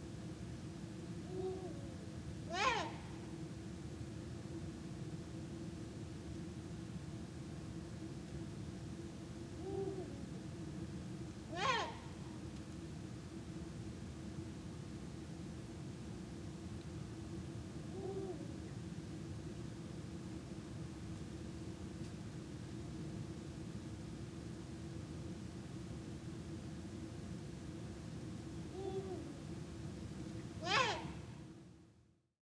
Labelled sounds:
Eurasian Eagle-Owl (Bubo bubo)
- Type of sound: call